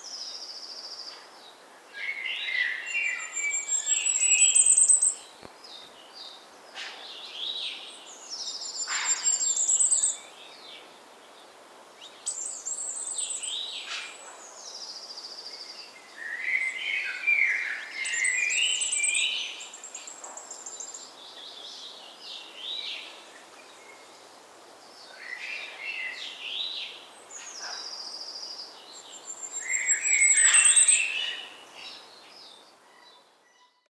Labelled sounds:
Common Firecrest (Regulus ignicapilla)
- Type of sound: song